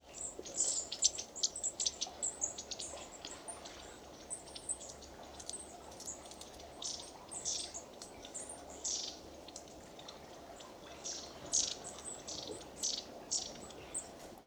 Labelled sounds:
Long-tailed Tit (Aegithalos caudatus)
- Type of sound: call
- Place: Tavasten, Umeå Municipality, Västerbottens län, Sweden
- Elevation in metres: 10
- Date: 2019-10-09 09:00